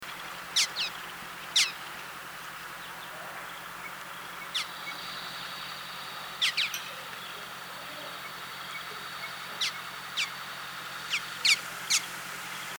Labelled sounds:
Lesser Striped Swallow (Cecropis abyssinica)
- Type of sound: call
- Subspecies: ampliformis
- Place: Asante Africa Camp, Kilosa, Mikumi NP edge, Morogoro Region, Tanzania
- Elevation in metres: 550
- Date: 2017-10-11 08:51
- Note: coming in to collect mud from ground. Two cuts combined